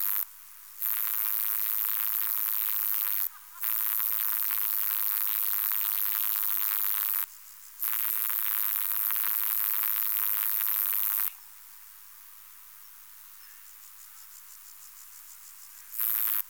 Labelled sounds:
Roesel’s Bush-cricket (Roeseliana roeselii)
- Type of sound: calling song